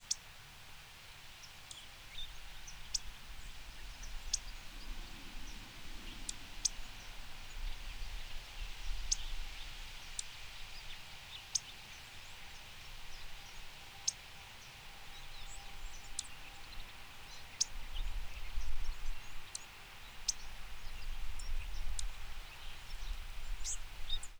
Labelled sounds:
Indigo Bunting (Passerina cyanea)
- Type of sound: alarm call
- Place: Bensalem Township (near Riverside), Burlington County, New Jersey, United States
- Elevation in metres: 10
- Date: 2023-10-15 07:27